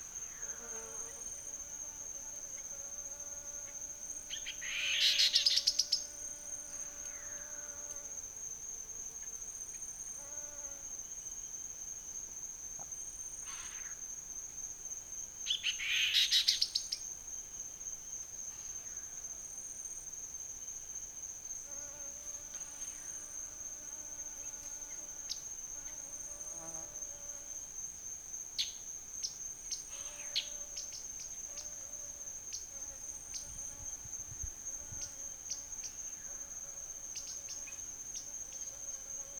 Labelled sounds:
Chestnut-capped Babbler (Timalia pileata)
- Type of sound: call